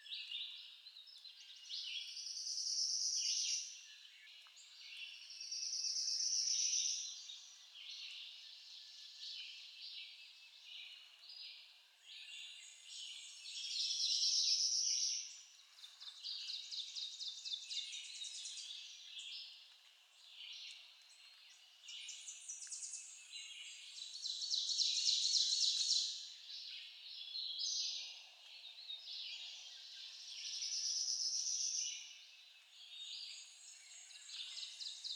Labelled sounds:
Worm-eating Warbler (Helmitheros vermivorum)
- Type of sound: song